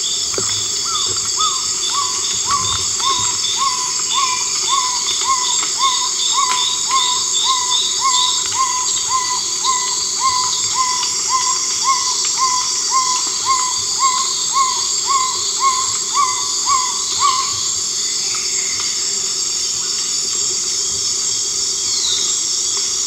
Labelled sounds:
Black-tailed Trogon (Trogon melanurus)
- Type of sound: song
- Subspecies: eumorphus
- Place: Sucumbíos: 'Sacha Lodge', n bank Río Napo, Ecuador
- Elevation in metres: 230
- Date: 1995-02-11 08:10